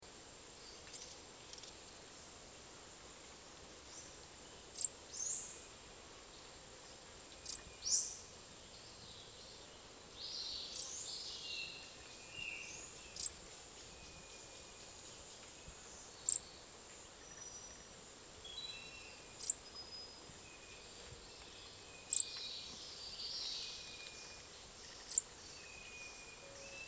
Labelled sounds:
Yellow-tufted Dacnis (Dacnis egregia)
- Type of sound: call
- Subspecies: aequatorialis
- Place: Rio Silanche, Pedro Vicente Maldonado, Pichincha, Ecuador
- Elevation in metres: 250
- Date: 2010-07-21 11:30